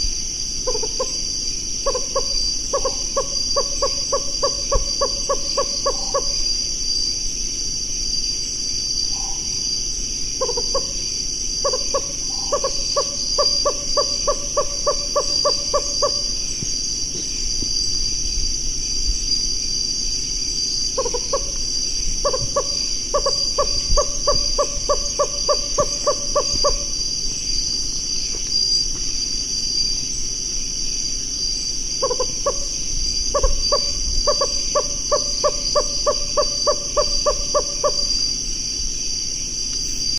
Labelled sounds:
Andaman Scops Owl (Otus balli)
- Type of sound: song